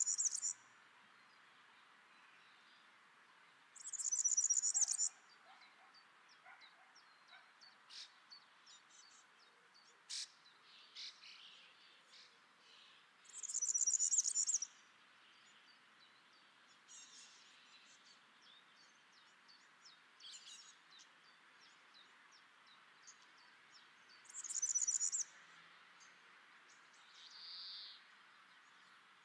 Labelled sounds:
European Serin (Serinus serinus)
- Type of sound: song